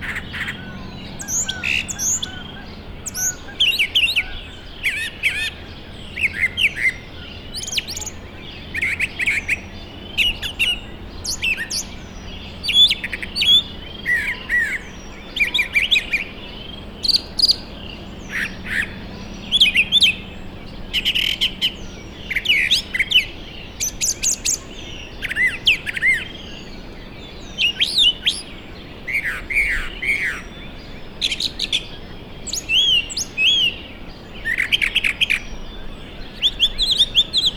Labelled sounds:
Brown Thrasher (Toxostoma rufum)
- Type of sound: song